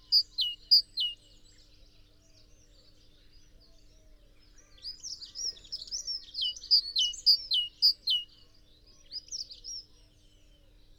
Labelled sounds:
Great Tit (Parus major)